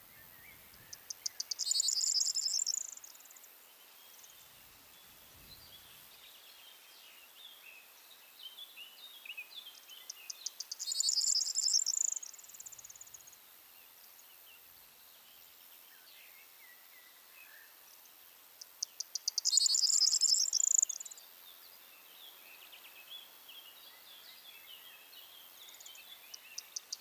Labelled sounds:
Corn Bunting (Emberiza calandra)
- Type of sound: song